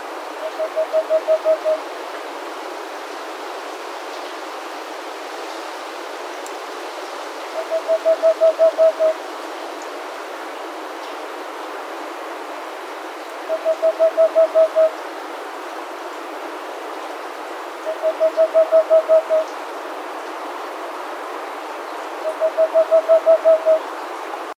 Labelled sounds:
Whiskered Screech Owl (Megascops trichopsis)